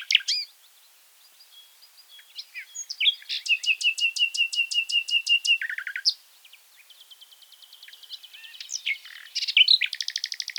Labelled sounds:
Common Nightingale (Luscinia megarhynchos)
- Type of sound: song